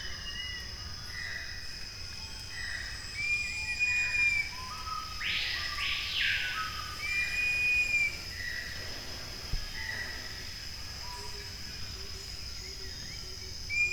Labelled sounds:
Cinereous Mourner (Laniocera hypopyrra)
- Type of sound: song
- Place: CICRA, Madre de Dios, PE, Bolivia
- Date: 2006-09-08 05:55
- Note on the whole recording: track T1081. Habitat: Terra Firme. Perch height: 5m. Distance to observer: 2m. Id-ed by: Sight. Sex of main vocalizer: F?. Number vocalizing: 1